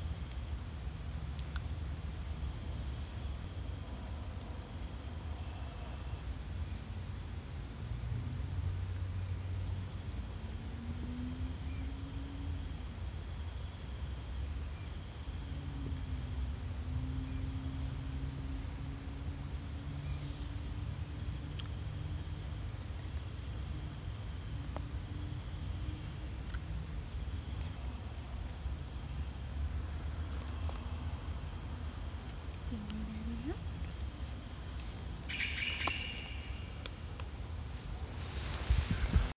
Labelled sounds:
Grey Currawong (Strepera versicolor)
- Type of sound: call